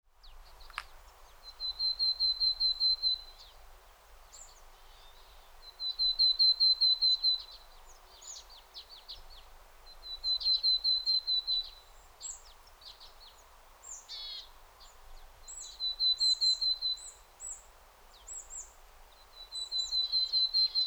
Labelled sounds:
Willow Tit (Poecile montanus)
- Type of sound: song
- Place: Gmina Lipowiec Kościelny, mławski, mazowieckie, Poland
- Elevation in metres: 170
- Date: 2017-01-30 09:00